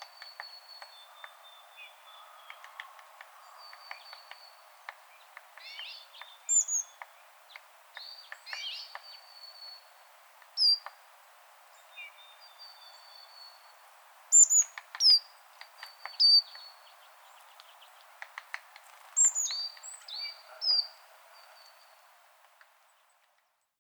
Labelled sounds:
Coal Tit (Periparus ater)
- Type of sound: call